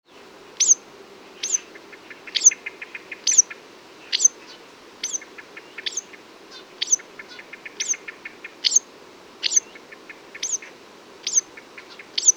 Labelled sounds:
White Wagtail (Motacilla alba)
- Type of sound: alarm call
- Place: Källedalen, Fröstorp, Tibro, Västergötland, Sweden
- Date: 2010-07-18 09:00